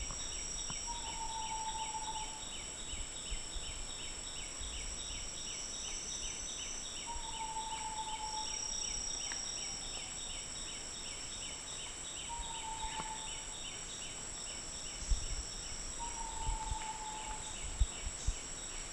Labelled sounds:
Chestnut-winged Babbler (Cyanoderma erythropterum)
- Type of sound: song
- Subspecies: pyrrhophaeum
- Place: Berbak NP area (loc.1), Sumatra, Indonesia
- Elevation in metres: 10
- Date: 2014-08-13 09:13